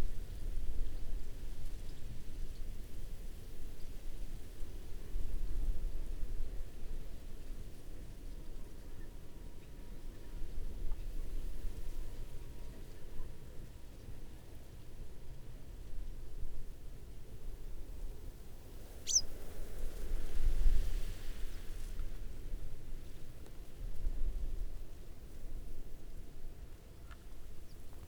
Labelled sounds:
Western Yellow Wagtail (Motacilla flava)